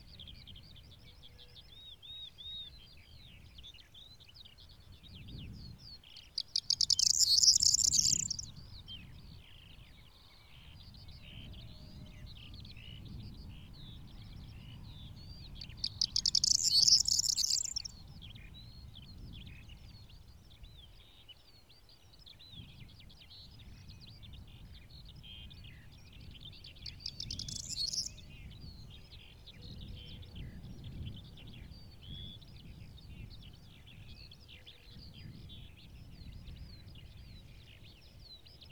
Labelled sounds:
Corn Bunting (Emberiza calandra)
- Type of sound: song